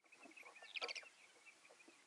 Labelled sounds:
Eurasian Skylark (Alauda arvensis)
- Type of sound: flight call
- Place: Lawki Swamp, Biebrza NP, Gm. Trzcianne, moniecki, podlaskie, Poland
- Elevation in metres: 100
- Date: 2020-06-24 07:30